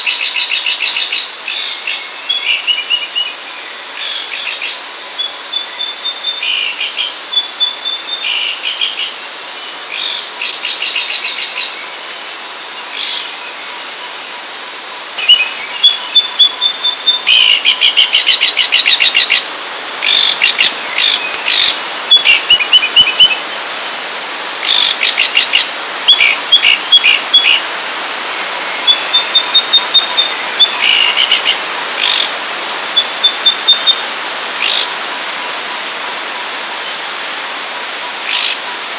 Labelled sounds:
Sharpe's Akalat (Sheppardia sharpei)